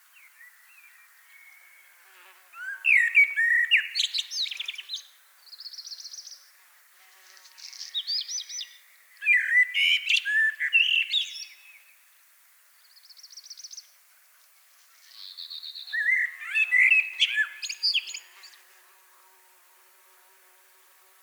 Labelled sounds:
Common Blackbird (Turdus merula)
- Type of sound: song